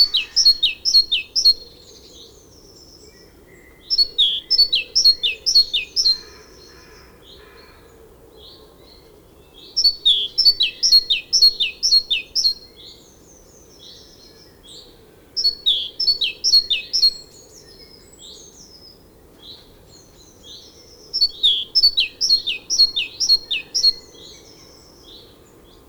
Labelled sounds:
Great Tit (Parus major)